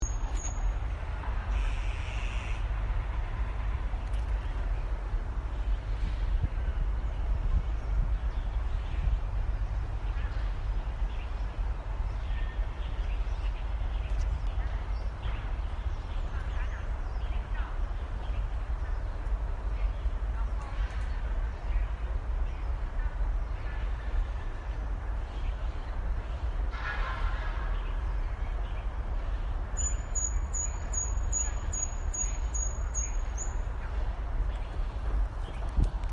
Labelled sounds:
Speckled Piculet (Picumnus innominatus)
- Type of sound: call
- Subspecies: chinensis
- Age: adult
- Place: Shanghai High School (Gecko's Place), China
- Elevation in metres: 10
- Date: 2020-04-29 07:30